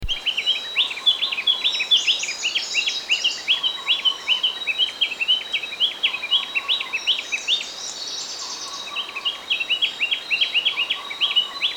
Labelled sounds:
Dark Newtonia (Newtonia amphichroa)
- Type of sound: call, song
- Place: Toamasina Province; Andasibe-Mantadia National Park, Mantadia, Madagascar
- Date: 1993-11-06